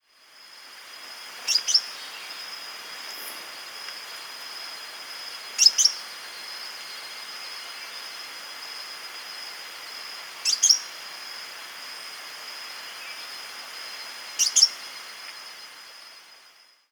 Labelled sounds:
Crimson Sunbird (Aethopyga siparaja)
- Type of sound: call
- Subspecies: siparaja
- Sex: female
- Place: Telecom Road, Wang Mai village, Chumphon, Thailand
- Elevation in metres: 380
- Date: 2018-10-21 13:01